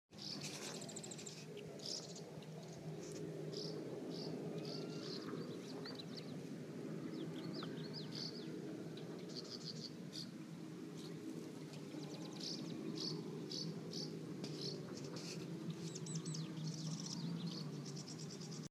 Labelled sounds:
Northern Rough-winged Swallow (Stelgidopteryx serripennis)
- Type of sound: call, flight call
- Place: Needles, San Bernardino County, California, United States
- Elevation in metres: 140
- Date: 2015-06-01 07:30